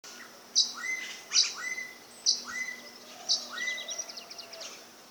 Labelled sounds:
Melodious Blackbird (Dives dives)
- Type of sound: call
- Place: Santa Rita de Copán, Honduras
- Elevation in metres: 650
- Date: 2014-09-01 06:00